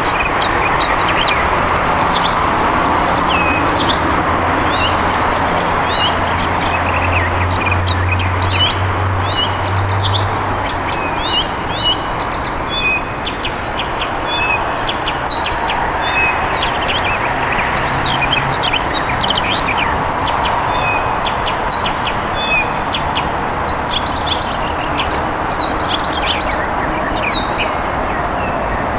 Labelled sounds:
Blyth's Reed Warbler (Acrocephalus dumetorum)
- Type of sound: song